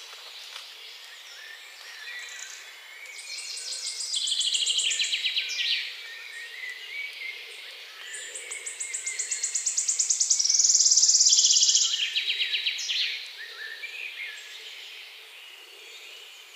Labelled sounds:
Wood Warbler (Phylloscopus sibilatrix)
- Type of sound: song